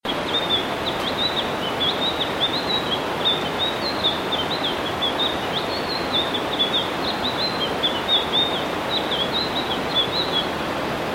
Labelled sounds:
Indigo Flycatcher (Eumyias indigo)
- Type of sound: song
- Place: Gede Pangrango National Park, West Java Province, Java, Indonesia
- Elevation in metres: 1700
- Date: 2015-03-21 08:00